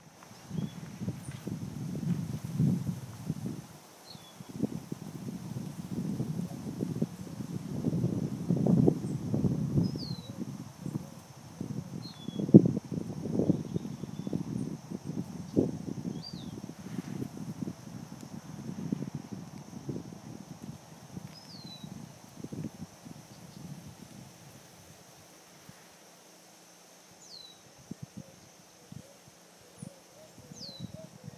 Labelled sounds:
Lesser Goldfinch (Spinus psaltria)
- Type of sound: call
- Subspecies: jouyi
- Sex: male
- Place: El Cedral, Cozumel, Quintana Roo, Mexico
- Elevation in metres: 10
- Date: 2017-12-13 10:08